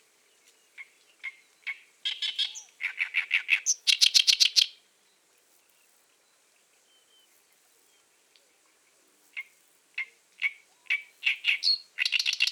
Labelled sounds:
Oriental Reed Warbler (Acrocephalus orientalis)
- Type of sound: song
- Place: Torma Lake, Buryatia, Russian Federation
- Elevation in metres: 550
- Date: 2019-06-24 10:30